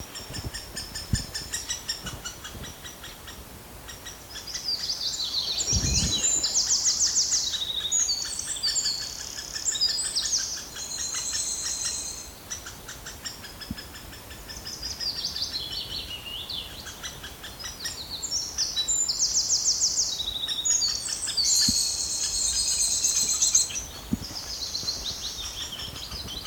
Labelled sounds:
Great Spotted Woodpecker (Dendrocopos major)
- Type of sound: begging call
- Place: Gothenburg, Mölndal Municipality, Västra Götalands län, Sweden
- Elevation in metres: 80
- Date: 2021-06-09 06:00